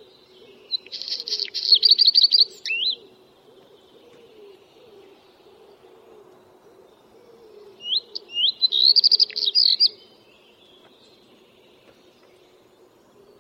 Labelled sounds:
Black Redstart (Phoenicurus ochruros)
- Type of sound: song